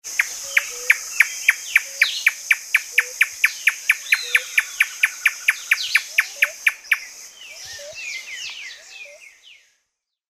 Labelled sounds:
Maranon Crescentchest (Melanopareia maranonica)
- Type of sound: song
- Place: Las Juntas, Cajamarca, Peru
- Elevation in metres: 460
- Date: 2011-01-06